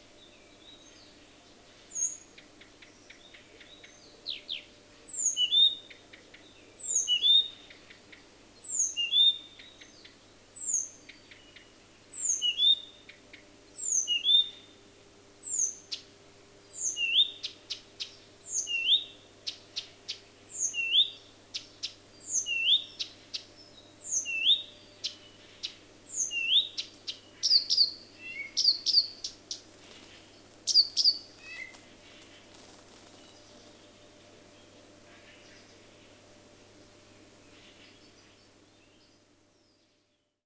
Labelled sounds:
Blyth's Reed Warbler (Acrocephalus dumetorum)